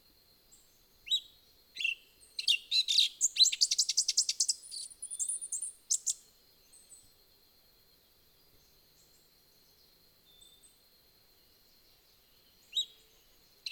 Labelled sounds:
Yellow-legged Thrush (Turdus flavipes)
- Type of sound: song
- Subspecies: flavipes
- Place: Poções, State of Bahia, Brazil
- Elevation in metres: 950
- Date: 2023-03-03 6:45